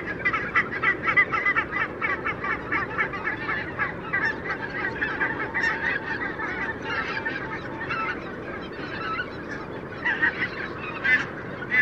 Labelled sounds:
Barnacle Goose (Branta leucopsis)
- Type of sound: call